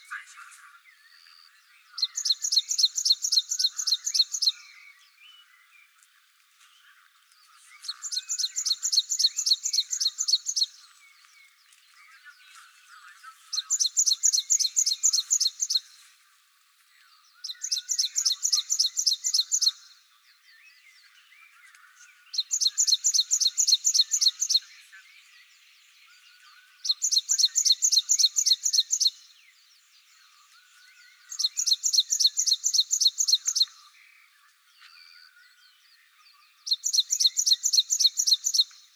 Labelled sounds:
Japanese Tit (Parus minor)
- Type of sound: song